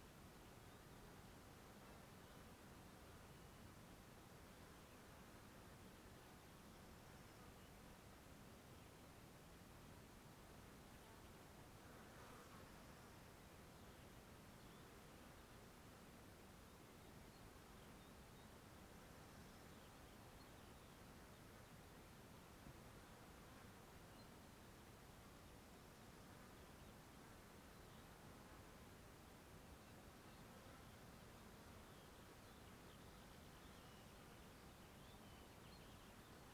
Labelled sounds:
Corn Bunting (Emberiza calandra)
- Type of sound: song